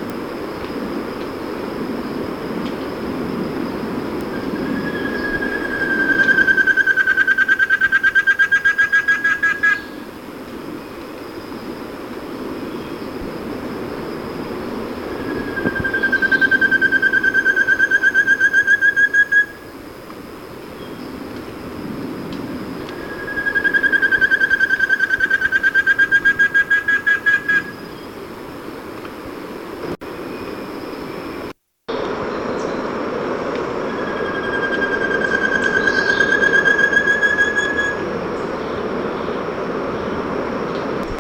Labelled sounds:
Black-headed Antthrush (Formicarius nigricapillus)
- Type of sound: song